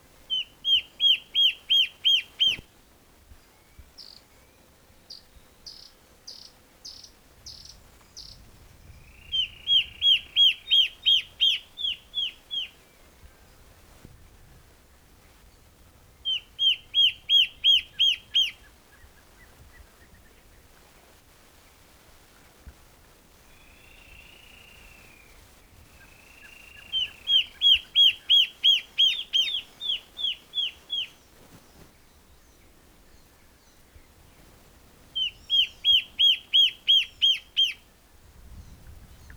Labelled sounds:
Slender Antbird (Rhopornis ardesiacus)
- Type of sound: song